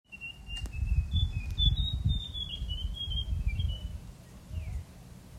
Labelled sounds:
Mangrove Gerygone (Gerygone levigaster)
- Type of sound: song
- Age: adult
- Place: Coconut Grove, City of Darwin, Northern Territory, Australia
- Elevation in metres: 10
- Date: 2023-07-05 13:00
- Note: A bird singing in mangroves near Orchard road